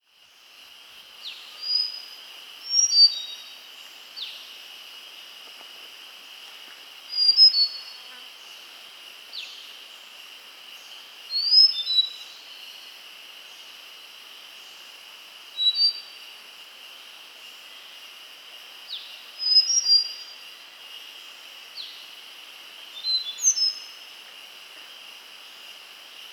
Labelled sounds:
Bornean Blue Flycatcher (Cyornis superbus)
- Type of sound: song
- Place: Kubah National Park, waterfall trail, Sarawak, Malaysia
- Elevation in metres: 300
- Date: 2018-07-06 11:02